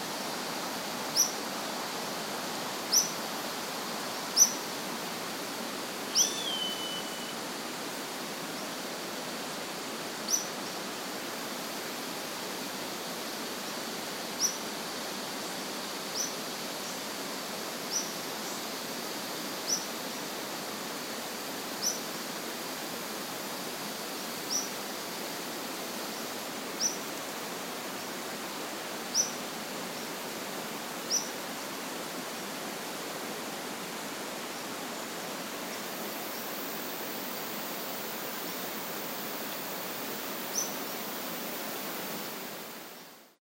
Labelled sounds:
Yellow-olive Flatbill (Tolmomyias sulphurescens)
- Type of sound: call